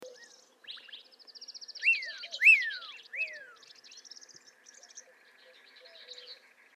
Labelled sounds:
Curve-billed Thrasher (Toxostoma curvirostre)
- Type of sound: call
- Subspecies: celsum
- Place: Silver Creek, Perilla Mountains, Cochise County, Arizona, United States
- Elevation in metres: 1300
- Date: 2020-03-23 08:53
- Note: one call, somewhat off mic; not seen